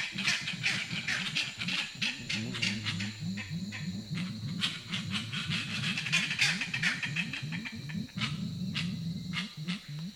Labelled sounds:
Grey-winged Trumpeter (Psophia crepitans)